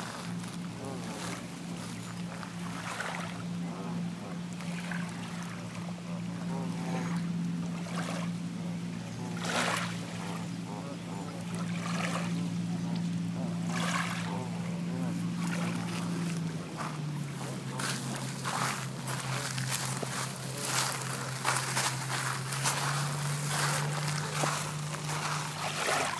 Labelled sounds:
Canada Goose (Branta canadensis)